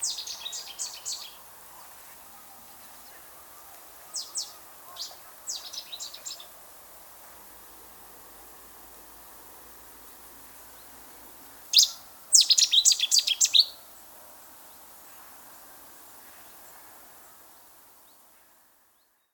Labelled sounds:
Cetti's Warbler (Cettia cetti)
- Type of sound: song
- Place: Sítio de Cabanas, São Vicente, Braga, Braga, Portugal
- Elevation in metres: 150
- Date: 2020-01-27 11:10